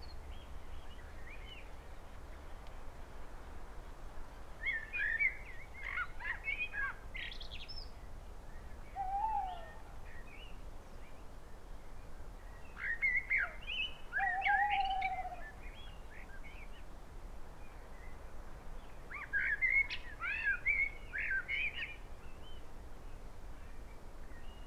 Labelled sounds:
Common Blackbird (Turdus merula)
- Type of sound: song